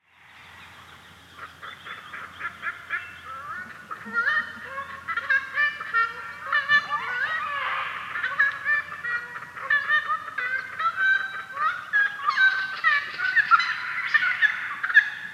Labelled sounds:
Noisy Friarbird (Philemon corniculatus)
- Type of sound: call, song
- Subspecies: monachus
- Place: The Pilliga, New South Wales, Australia
- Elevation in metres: 320
- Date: 2020-06-27 07:30